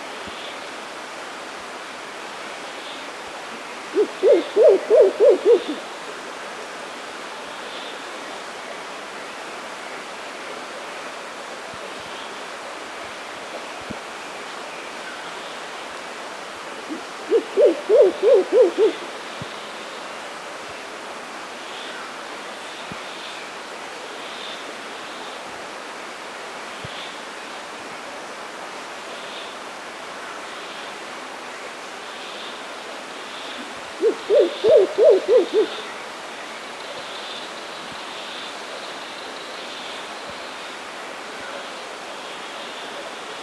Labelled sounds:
Mottled Owl (Strix virgata)
- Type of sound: song